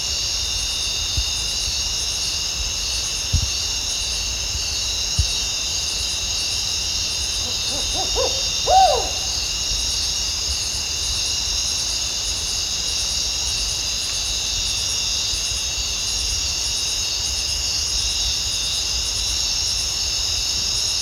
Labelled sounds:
Black-and-white Owl (Strix nigrolineata)